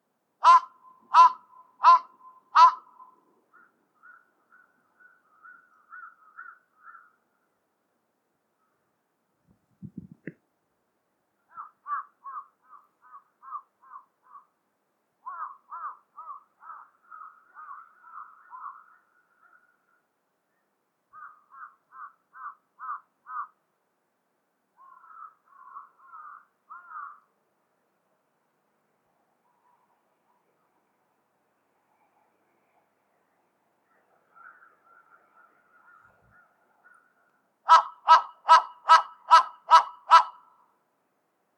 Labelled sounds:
Large-billed Crow (Corvus macrorhynchos)
- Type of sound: call
- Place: Rausu, Menashi-gun, Hokkaido, Japan
- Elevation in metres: 10
- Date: 2020-02-17 11:25